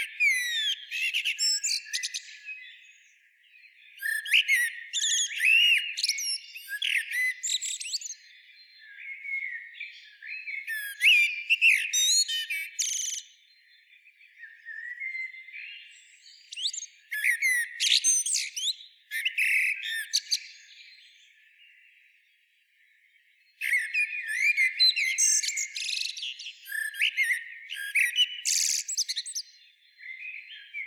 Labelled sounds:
Common Blackbird (Turdus merula)
- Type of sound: song